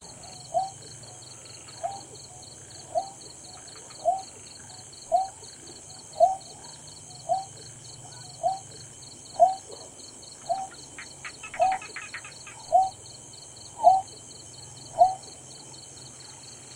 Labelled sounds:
Greater Painted-snipe (Rostratula benghalensis)
- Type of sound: song
- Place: Khuang Pao, Chom Thong District, Chiang Mai, Thailand
- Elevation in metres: 320
- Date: 2014-01-31 18:30
- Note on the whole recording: Seen next day close to that place